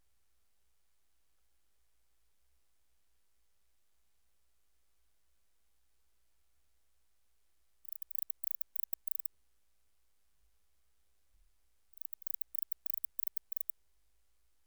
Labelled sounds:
Balkan Saw Bush-cricket (Barbitistes yersini)
- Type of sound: calling song